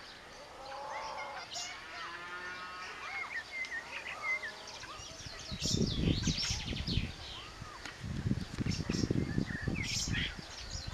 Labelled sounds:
Fieldfare (Turdus pilaris)
- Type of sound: call